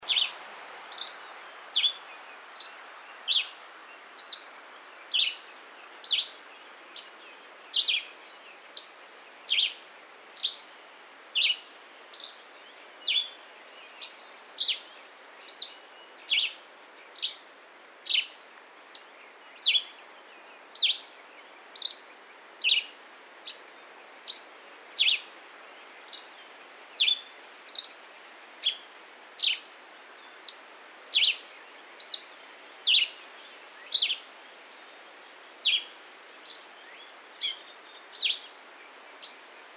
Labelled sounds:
Yellow-green Vireo (Vireo flavoviridis)
- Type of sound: song
- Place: 1 (near Grand Isle), Jefferson Parish, Louisiana, United States
- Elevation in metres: 0
- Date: 2015-06-12 07:30
- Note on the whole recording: Song in response to playback from a vagrant bird (same as in XC252424) on territory in a patch of 7m tall persimmon with an understory of bayberry and other shrubs. The singer was perched about 4-6m up below the canopy, and sang persistently, defending territory against conspecific playback and that of V. altiloquus (which had also been reported from this site a few days earlier)